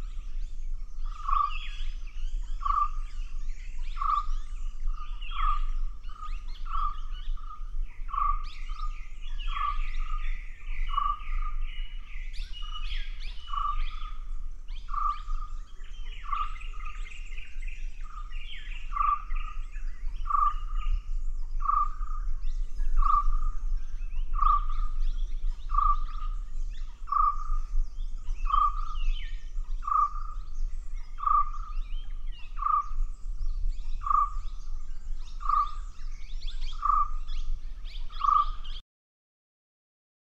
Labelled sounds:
White-cheeked Barbet (Psilopogon viridis)
- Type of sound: song